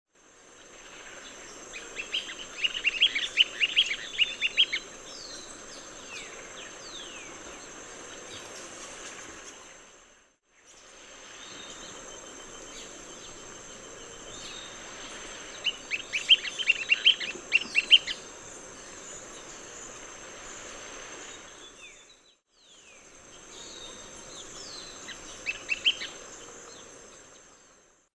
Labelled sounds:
Sooty-headed Tyrannulet (Phyllomyias griseiceps)
- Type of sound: song
- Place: Manabí: Río Ayampe, Ecuador
- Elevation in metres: 50